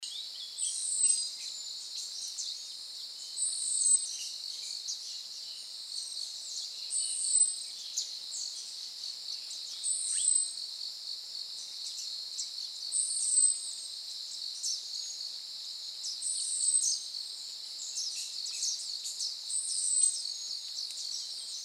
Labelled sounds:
Long-tailed Bush Warbler (Locustella caudata)
- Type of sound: song
- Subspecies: unknown
- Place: New Bataan, Compostela Valley, Davao Region, Philippines
- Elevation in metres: 1200
- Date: 2020-02-15 07:18